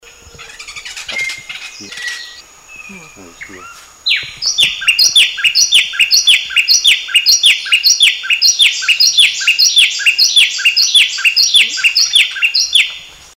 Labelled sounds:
Riverside Wren (Cantorchilus semibadius)
- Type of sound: call, song
- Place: Bosque del Rio Tigre Lodge, Osa Peninsula, Costa Rica
- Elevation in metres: 130
- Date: 2014-01-21 10:30